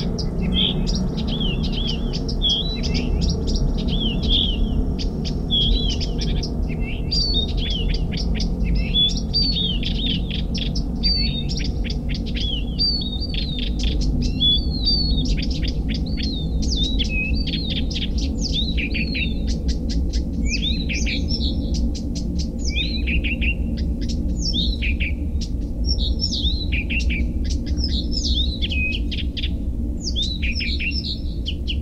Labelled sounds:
Blyth's Reed Warbler (Acrocephalus dumetorum)